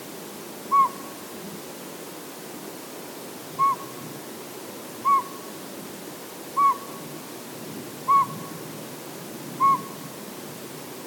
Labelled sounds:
Northern Pygmy Owl (Glaucidium californicum)
- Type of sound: call